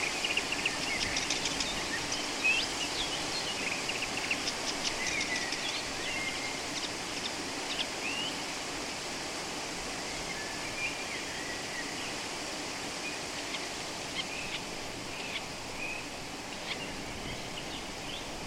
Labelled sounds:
Red-backed Shrike (Lanius collurio)